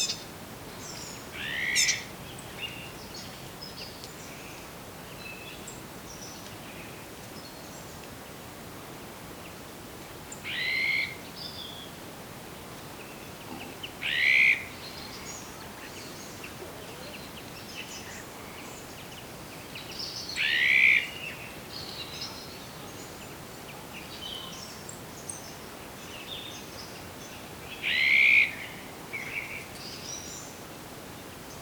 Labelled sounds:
Iberian Magpie (Cyanopica cooki)